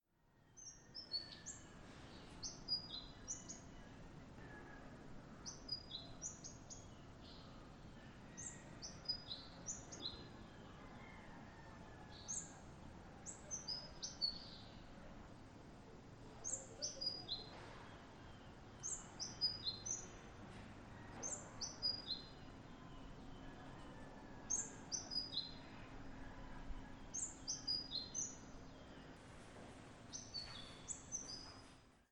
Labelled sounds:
Short-winged Cisticola (Cisticola brachypterus)
- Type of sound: song
- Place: Kolwezi, Kolwezi, Katanga, Congo (Democratic Republic)
- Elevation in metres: 1500
- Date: 2017-11-28 08:00
- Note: Rural/residential habitat with gardens and scrub remnants. Bird perched on top of tree about 10 m high. Recording modified to cut out some extraneous mechanical noises